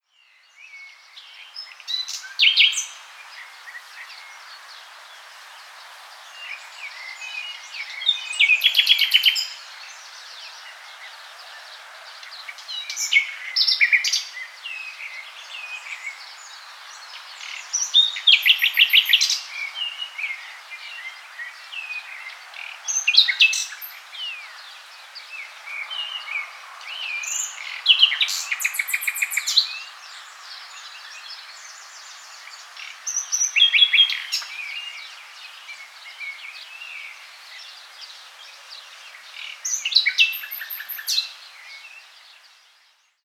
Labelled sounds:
Common Nightingale (Luscinia megarhynchos)
- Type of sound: song
- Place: La Peña, Andalucía, Spain
- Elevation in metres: 10
- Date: 2015-03-30 08:30